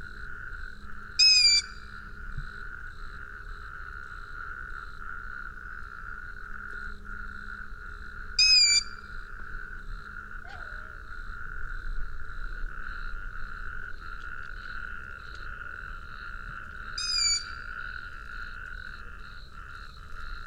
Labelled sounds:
Long-eared Owl (Asio otus)